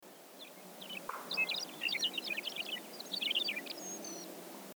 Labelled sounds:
Thick-billed Longspur (Rhynchophanes mccownii)
- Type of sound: song
- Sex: male
- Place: Pawnee Grasslands, United States
- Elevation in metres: 1600
- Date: 2017-05-31 15:28